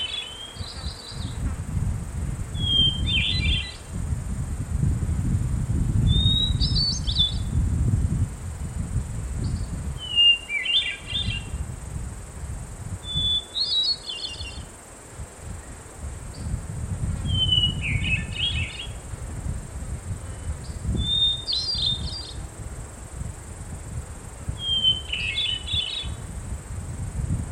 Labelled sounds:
Hermit Thrush (Catharus guttatus)
- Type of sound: song